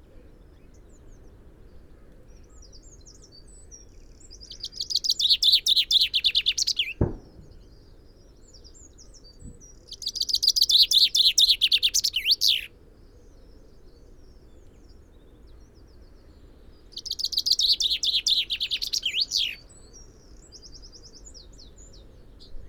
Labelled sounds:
Common Chaffinch (Fringilla coelebs)
- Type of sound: song